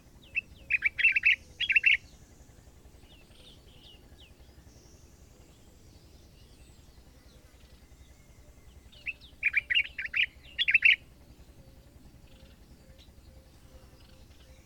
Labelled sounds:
Common Bulbul (Pycnonotus barbatus)
- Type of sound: song
- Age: adult
- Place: Elmina, Komenda, Central, Ghana
- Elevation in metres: 10
- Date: 2001-01-15 08:00
- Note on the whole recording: Probably filtered. Near Elmina on a hillside, but no exact location